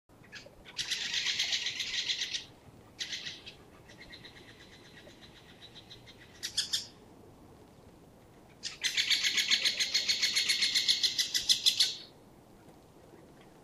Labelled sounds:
Great Spotted Woodpecker (Dendrocopos major)
- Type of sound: call
- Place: Brandenburg (near Heidesee), Brandenburg, Germany
- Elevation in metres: 40
- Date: 2017-02-12 07:54